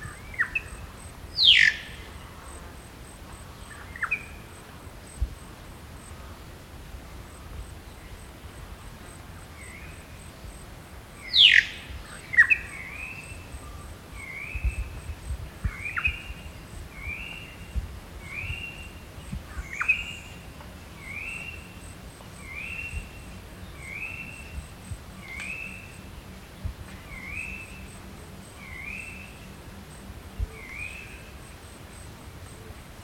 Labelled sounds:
Long-tailed Myna (Mino kreffti)
- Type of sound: call